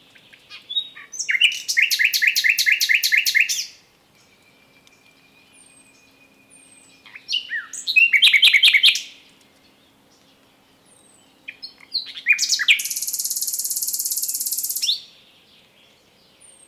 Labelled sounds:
Common Nightingale (Luscinia megarhynchos)
- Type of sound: song